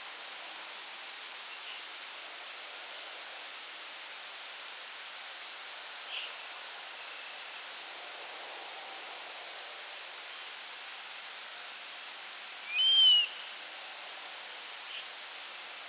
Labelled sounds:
Eurasian Stone-curlew (Burhinus oedicnemus)